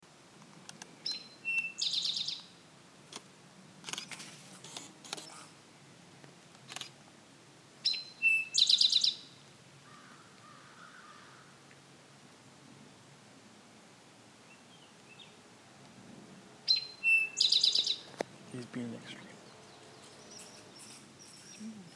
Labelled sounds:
Eastern Towhee (Pipilo erythrophthalmus)
- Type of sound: song
- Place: Pleasant Valley (near Eau Claire), Eau Claire County, Wisconsin, United States
- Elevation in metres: 280
- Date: 2015-06-21 15:00
- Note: Male Eastern Towhee. Recording was amplified slightly. Bird was perched for several minutes roughly 20 feet above the road singing the entire time. Sorry for the camera shutter sounds at the beginning